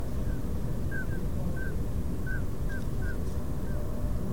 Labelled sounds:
Common Scoter (Melanitta nigra)
- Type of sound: flight call, nocturnal flight call
- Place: Great Britain (near Hunmanby), North Yorkshire, England, United Kingdom
- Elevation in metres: 60
- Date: 2021-04-08 22:19